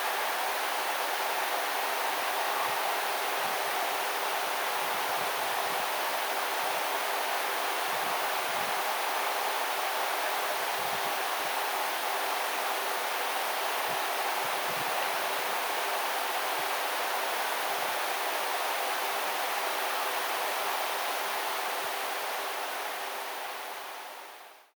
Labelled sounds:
Eurasian Bittern (Botaurus stellaris)
- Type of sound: nocturnal flight call